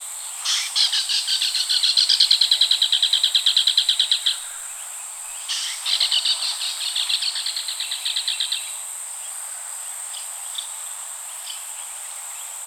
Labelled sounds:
Forest Kingfisher (Todiramphus macleayii)
- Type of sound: call
- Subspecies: incinctus
- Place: Landsborough, Sunshine Coast Regional, Queensland, Australia
- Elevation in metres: 30
- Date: 2015-11-21 18:00
- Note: Variation on rapid trill calls